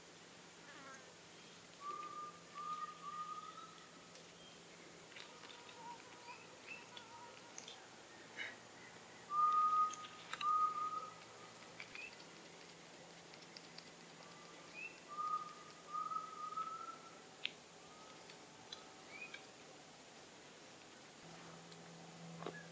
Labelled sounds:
Undulated Tinamou (Crypturellus undulatus)
- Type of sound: song
- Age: adult
- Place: Condomínio Tucunaré, Sinop-Mato Grosso, Brazil
- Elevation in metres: 320
- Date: 2022-09-17 18:21
- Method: in the hand